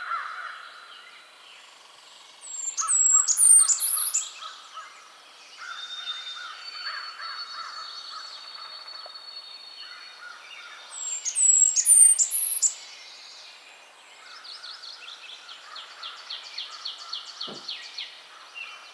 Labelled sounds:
Blackburnian Warbler (Setophaga fusca)
- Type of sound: song